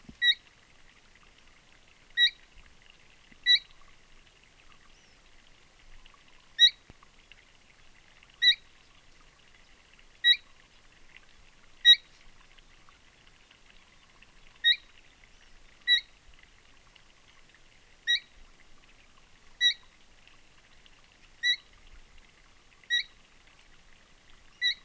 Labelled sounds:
Mouse-colored Tapaculo (Scytalopus speluncae)
- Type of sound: call